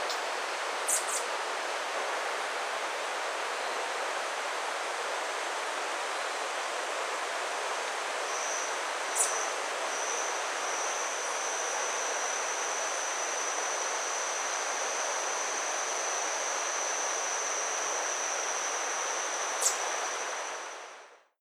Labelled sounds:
Yellow-tufted Dacnis (Dacnis egregia)
- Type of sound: call
- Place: Rio Claro reserve, San Francisco, Antioquia, Colombia
- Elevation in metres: 320
- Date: 2018-07-10 11:30